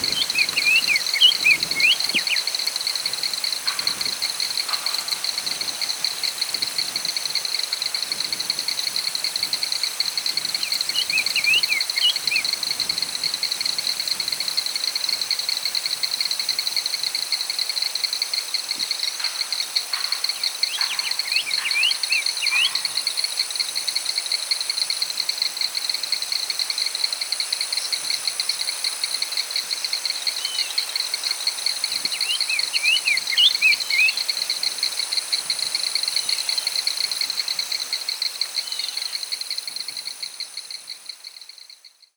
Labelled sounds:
Black-faced Tanager (Schistochlamys melanopis)
- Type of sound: song